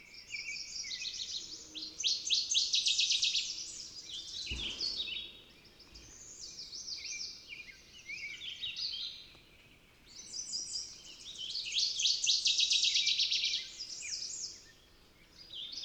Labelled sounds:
Northern Waterthrush (Parkesia noveboracensis)
- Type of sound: song
- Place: John Prince Research Forest, Canada
- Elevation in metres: 750
- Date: 2022-06-09 05:30